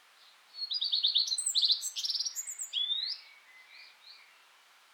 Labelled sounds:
Common Redstart (Phoenicurus phoenicurus)
- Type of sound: song
- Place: Kreisfreie Stadt Frankfurt am Main (near Frankfurt am Main), Darmstadt, Hessen, Germany
- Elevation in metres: 100
- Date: 2021-05-20 16:30